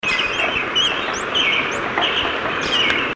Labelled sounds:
Black-throated Mango (Anthracothorax nigricollis)
- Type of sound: flight call
- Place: Napo: Tena, Ecuador
- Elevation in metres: 500
- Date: 1990-11-08